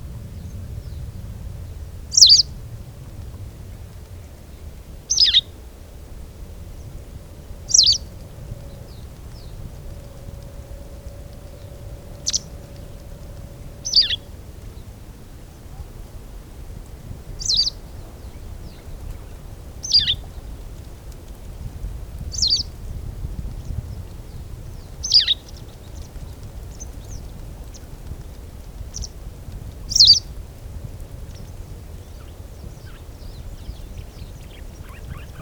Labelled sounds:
White Wagtail (Motacilla alba)
- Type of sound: call